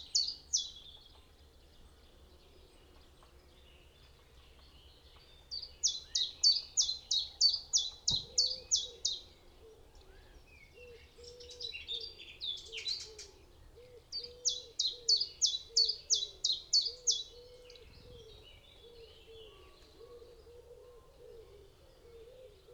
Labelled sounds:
Common Chiffchaff (Phylloscopus collybita)
- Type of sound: song